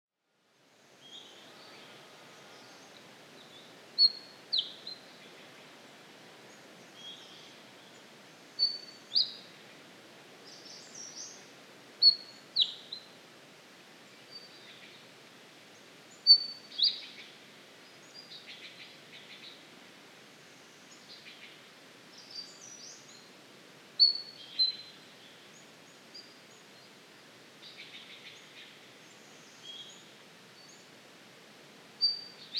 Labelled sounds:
Rufous-gorgeted Flycatcher (Ficedula strophiata)
- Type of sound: song
- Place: near Mangengoth, Helambu region, Nepal
- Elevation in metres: 3300
- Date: 2023-03-09 08:30